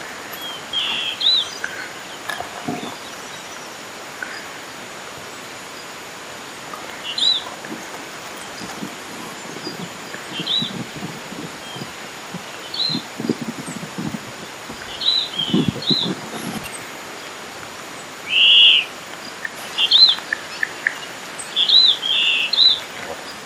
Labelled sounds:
Yellow-bellied Elaenia (Elaenia flavogaster)
- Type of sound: song
- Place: ESEC de Murici, Murici-AL, Alagoas, Brazil
- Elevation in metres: 600
- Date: 2022-01-11 6:17